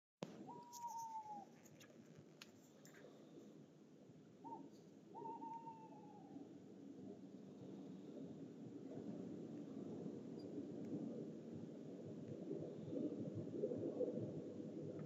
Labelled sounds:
Tawny Owl (Strix aluco)
- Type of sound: song
- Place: Gijzegem Nijverheidslaan (near Aalst), Oost-Vlaanderen, Vlaanderen, Belgium
- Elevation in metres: 50
- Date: 2015-11-26 03:00